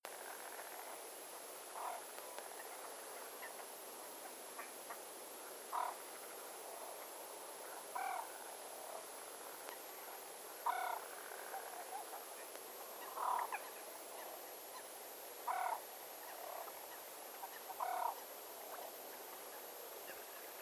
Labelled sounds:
Great Crested Grebe (Podiceps cristatus)
- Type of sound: call
- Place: Aerdt, Rijnwaarden, Gelderland, Netherlands
- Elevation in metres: 10
- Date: 2016-05-19 00:20